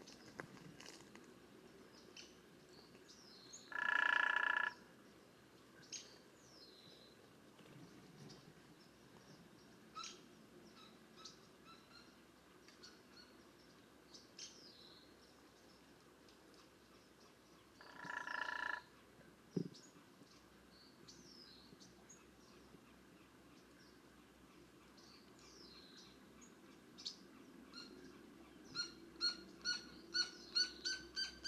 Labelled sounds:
Ladder-backed Woodpecker (Dryobates scalaris)